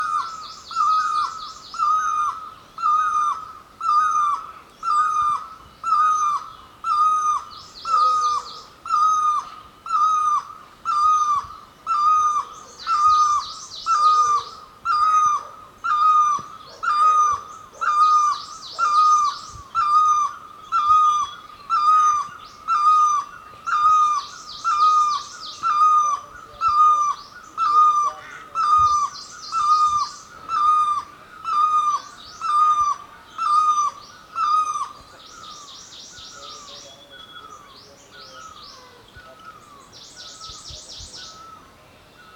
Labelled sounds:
Great Barbet (Psilopogon virens)
- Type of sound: call, song
- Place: Sarahan, Shimla, Himachal Pradesh, India
- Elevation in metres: 2300
- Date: 2017-05-25 13:30
- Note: Recording is being uploaded without any editing. Bird was heard in the forest adjoining the Sarahan Pheasantry during a cloudy afternoon. Sex is unknown